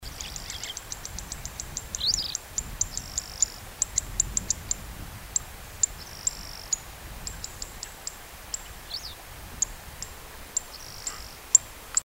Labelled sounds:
Madagascar Cisticola (Cisticola cherina)
- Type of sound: song
- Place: Isalo National Park, Isalo, Madagascar
- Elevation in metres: 800
- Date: 2013-11-09 07:00